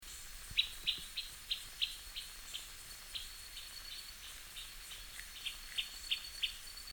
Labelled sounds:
Tropical Pewee (Contopus cinereus)
- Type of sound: call
- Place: Monte Alegre, Telêmaco Borba, Paraná, Brazil
- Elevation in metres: 850
- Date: 2012-03-26 06:00
- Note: FNJV 29434 - Casa da Floresta